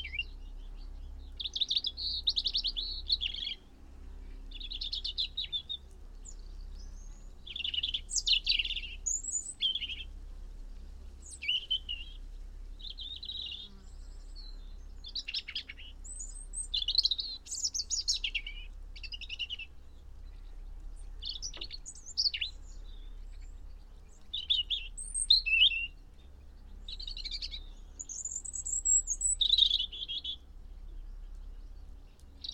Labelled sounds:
European Robin (Erithacus rubecula)
- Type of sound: song